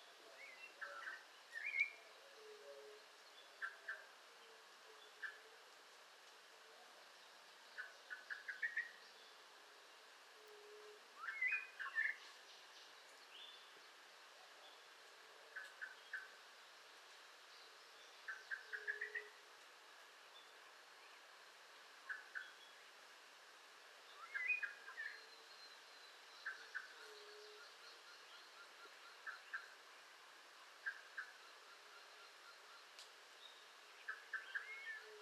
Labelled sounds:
Rufous-backed Thrush (Turdus rufopalliatus)